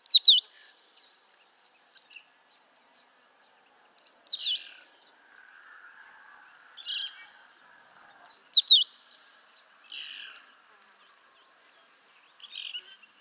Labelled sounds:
Verdin (Auriparus flaviceps)
- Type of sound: song